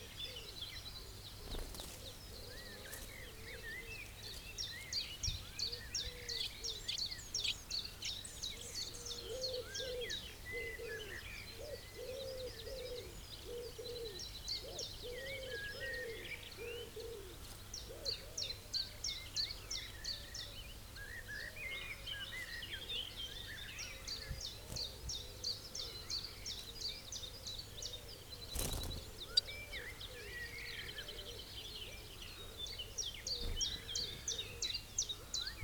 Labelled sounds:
Common Chiffchaff (Phylloscopus collybita)
- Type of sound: call, song
- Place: Ryedale District (near Helperthorpe), North Yorkshire, England, United Kingdom
- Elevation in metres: 80
- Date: 2016-06-09 04:46
- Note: Chiffchaff call ... not filtered ... lavalier mics on T bar ... recorded close to nest site ... nestlings can be just heard ... time edited